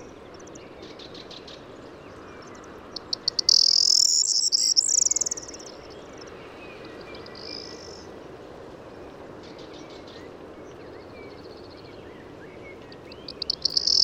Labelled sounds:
Corn Bunting (Emberiza calandra)
- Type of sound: song